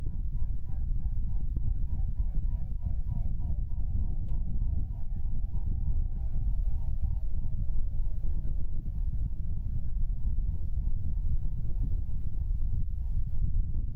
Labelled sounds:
Mute Swan (Cygnus olor)
- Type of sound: wing beats
- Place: Region Hannover (near Uetze), Niedersachsen, Germany
- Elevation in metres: 50
- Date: 2021-01-10 13:55
- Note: Birds flying over. Strong Wind